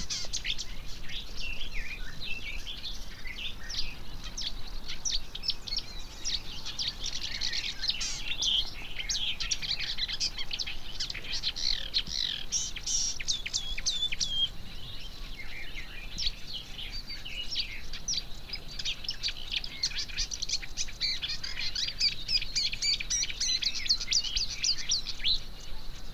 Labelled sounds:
Marsh Warbler (Acrocephalus palustris)
- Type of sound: song